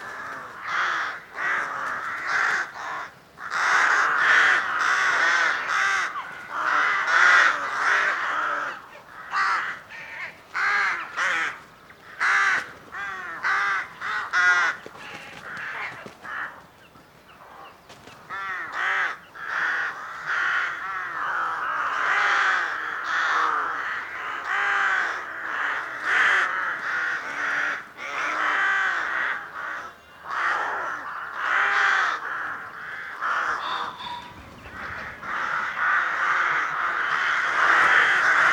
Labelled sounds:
Rook (Corvus frugilegus)
- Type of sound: call